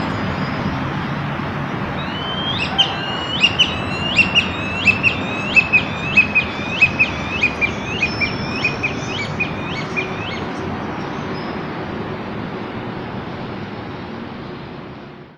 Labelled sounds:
Strong-billed Woodcreeper (Xiphocolaptes promeropirhynchus)
- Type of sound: song
- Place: Parque el Virrey, Bogotá, Colombia
- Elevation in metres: 2600
- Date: 2016-11-29 11:27